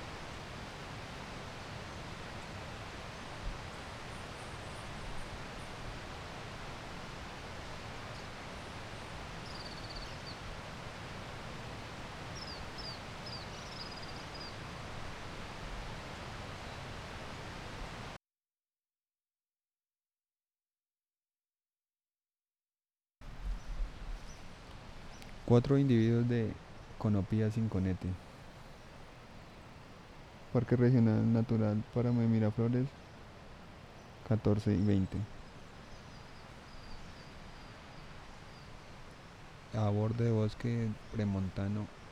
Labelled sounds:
Lemon-browed Flycatcher (Conopias cinchoneti)
- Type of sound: song